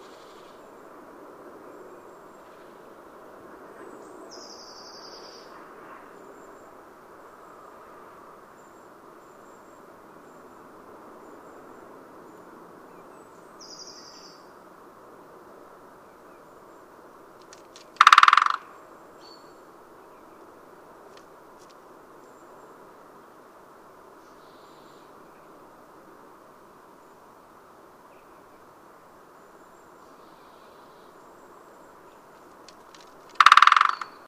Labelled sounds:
Great Spotted Woodpecker (Dendrocopos major)
- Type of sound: drumming